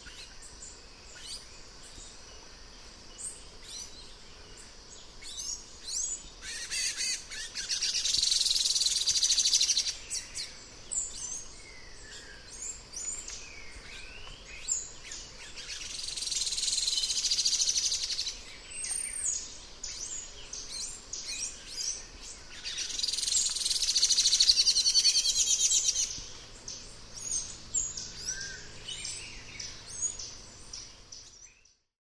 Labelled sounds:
Yellow-winged Tanager (Thraupis abbas)
- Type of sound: song and call